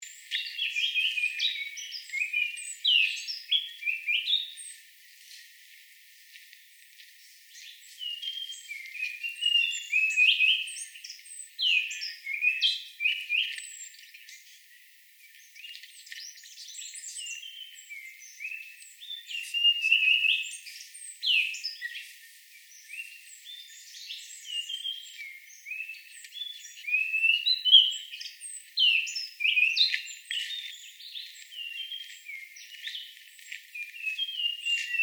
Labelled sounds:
Orange Ground Thrush (Geokichla gurneyi)
- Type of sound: song
- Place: Mariepskop, South Africa
- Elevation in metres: 900
- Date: 2017-07-22 10:30